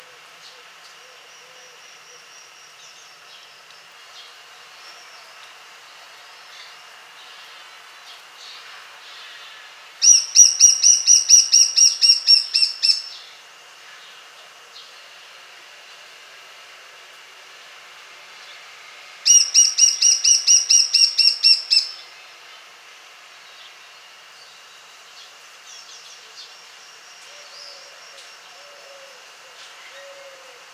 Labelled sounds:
Lesser Spotted Woodpecker (Dryobates minor)
- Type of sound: song
- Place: Montpellier, Hérault, Occitanie, France
- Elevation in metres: 40
- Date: 2023-07-18 08:39